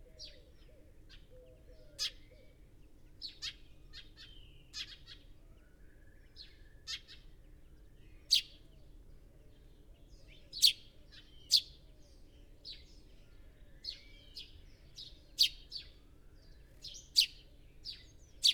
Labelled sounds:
Eurasian Tree Sparrow (Passer montanus)
- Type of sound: call